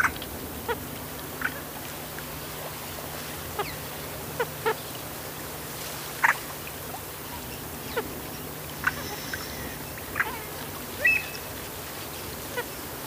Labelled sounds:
American Avocet (Recurvirostra americana)
- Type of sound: call
- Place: Cheyenne Bottoms, Barton County, Kansas, United States
- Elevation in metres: 550
- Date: 2015-05-24 13:55
- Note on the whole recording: contact calls from pair at close range, a few pairs feeding in shallow water